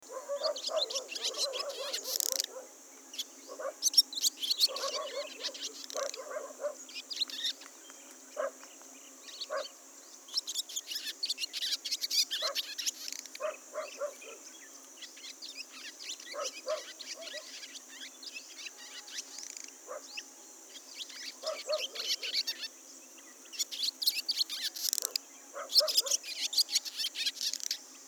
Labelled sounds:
Barn Swallow (Hirundo rustica)
- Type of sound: call, song
- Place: Shrigao, Bicholim, North Goa, Goa, India
- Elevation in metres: 0
- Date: 2014-02-01 09:08